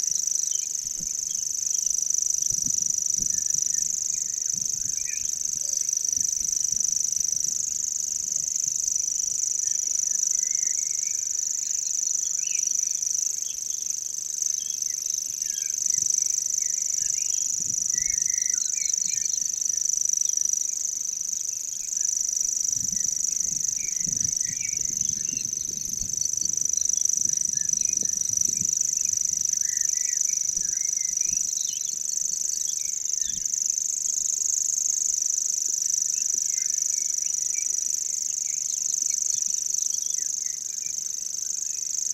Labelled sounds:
Common Grasshopper Warbler (Locustella naevia)
- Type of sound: song